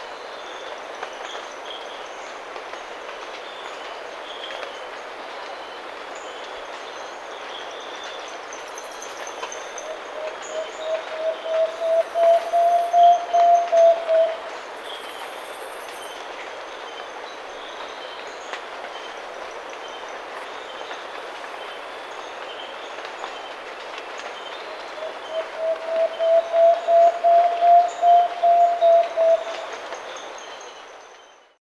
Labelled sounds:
Plain-backed Antpitta (Grallaria haplonota)
- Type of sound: song